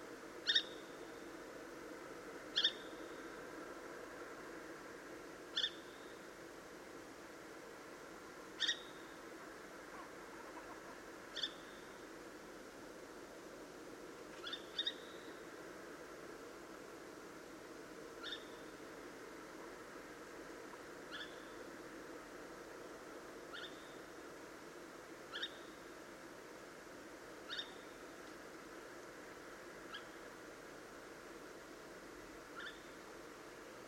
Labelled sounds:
Northern Hawk-Owl (Surnia ulula)